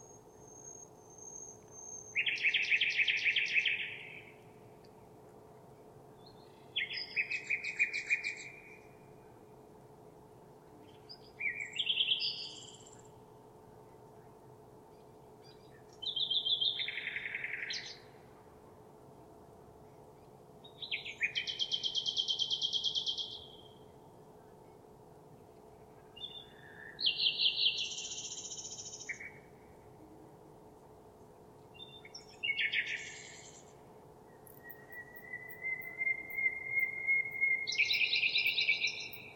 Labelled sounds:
Common Nightingale (Luscinia megarhynchos)
- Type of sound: song